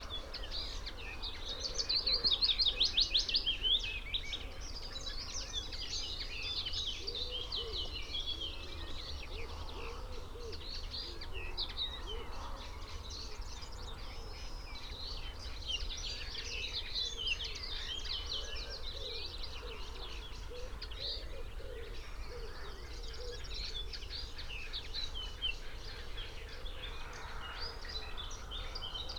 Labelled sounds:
Willow Warbler (Phylloscopus trochilus)
- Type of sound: song
- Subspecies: trochilus
- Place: Ryedale District (near West Lutton), North Yorkshire, England, United Kingdom
- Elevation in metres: 90
- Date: 2022-05-14 06:21